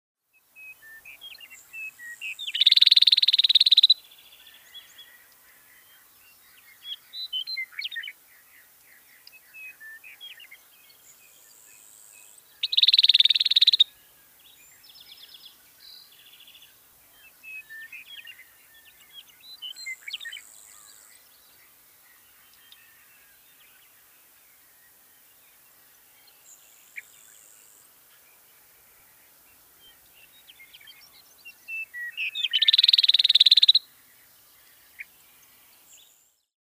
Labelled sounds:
Western Meadowlark (Sturnella neglecta)
- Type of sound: call
- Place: Proctor Valley Rd, San Diego County, California, United States
- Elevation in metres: 170
- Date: 2020-03-28 07:26